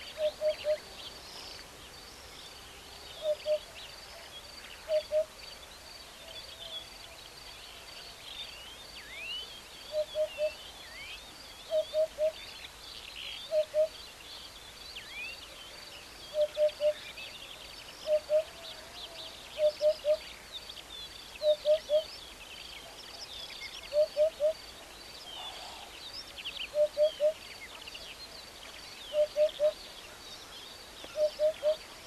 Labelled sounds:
Eurasian Hoopoe (Upupa epops)
- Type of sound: song